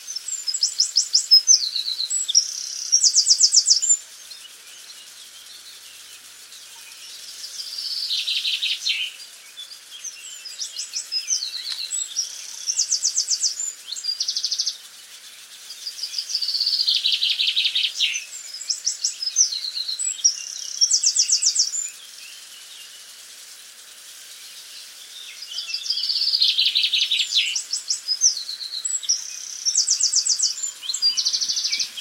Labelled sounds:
Eurasian Wren (Troglodytes troglodytes)
- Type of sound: song
- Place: Kissamos, Chania, Crete, Greece
- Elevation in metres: 60
- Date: 2013-05-06 10:00